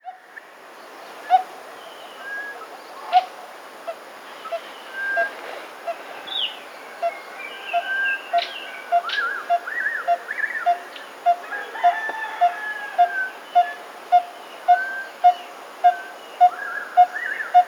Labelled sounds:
Coppersmith Barbet (Psilopogon haemacephalus)
- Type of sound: song
- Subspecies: haemacephalus
- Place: Bluewater, Baggao, Cagayan, Cagayan Valley, Philippines
- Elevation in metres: 190
- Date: 2024-03-24 07:39